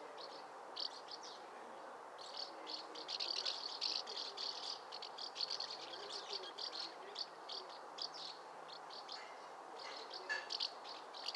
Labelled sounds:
Common House Martin (Delichon urbicum)
- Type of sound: flight call